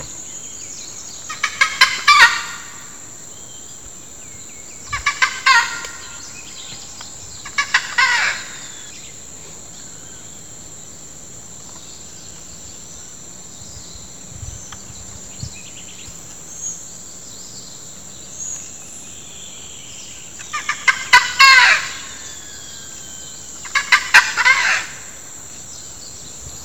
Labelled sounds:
Red-throated Caracara (Ibycter americanus)
- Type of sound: song
- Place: Los Chiles, Provincia de Alajuela, Costa Rica
- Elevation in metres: 50
- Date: 2018-05-22 08:30